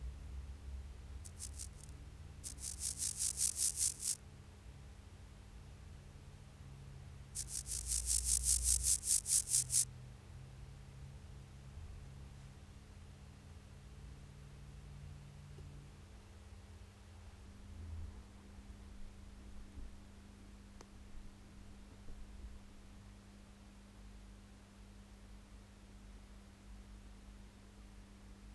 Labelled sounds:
Heath Grasshopper (Chorthippus vagans)
- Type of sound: calling song
- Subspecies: cypriotus
- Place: Mt. Olympos, Troodos, loc1, Cyprus
- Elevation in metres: 1930
- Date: 2001-07-29 15:00